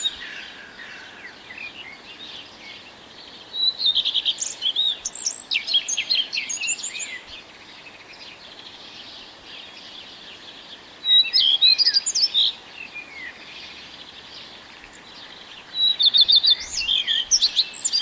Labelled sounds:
Common Redstart (Phoenicurus phoenicurus)
- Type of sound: song